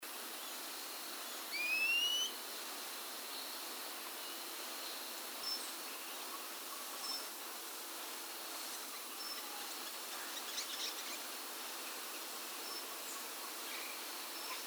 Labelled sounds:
Grey-capped Tyrannulet (Phyllomyias griseocapilla)
- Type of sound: call
- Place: Hotel Donati, Itatiaia NP, Rio de Janeiro state, Brazil
- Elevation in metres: 1050
- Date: 2006-03-08 08:20
- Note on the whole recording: Response to whistled imitation (whistles and speech edited out) from a single bird around clearing. First a single rising note, then a multi-note 'song'. Originally foraging in a mistletoe in a purple-flowering melastome. Why isn't this placed in Zimmerius?